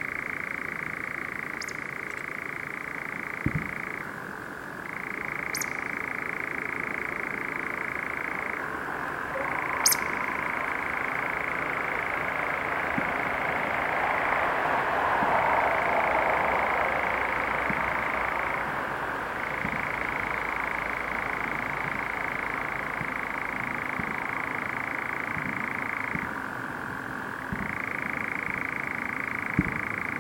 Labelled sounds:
European Nightjar (Caprimulgus europaeus)